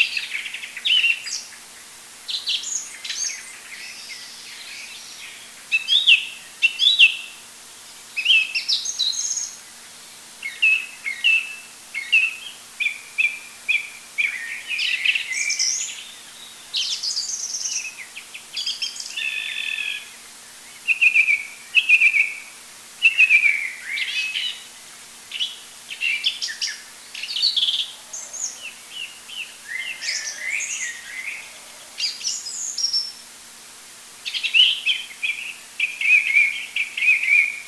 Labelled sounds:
Song Thrush (Turdus philomelos)
- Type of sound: song